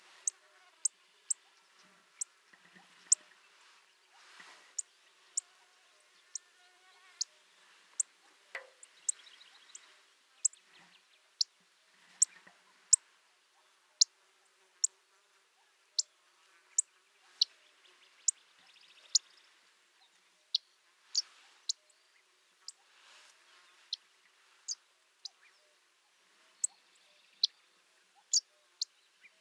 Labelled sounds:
Chestnut-eared Bunting (Emberiza fucata)
- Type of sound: alarm call
- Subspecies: fucata
- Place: Khingansky NR, Arkharinsky District, Amur Oblast, Russian Federation
- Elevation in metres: 260
- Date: 2010-06-19 07:30
- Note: Normalised, 12dB HP filter at 1500Hz